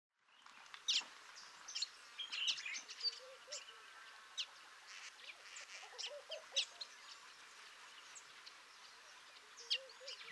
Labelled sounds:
Crimson-rumped Waxbill (Estrilda rhodopyga)
- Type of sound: call
- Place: Melka Ghebdu, Ethiopia
- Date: 2015-12-04 8:30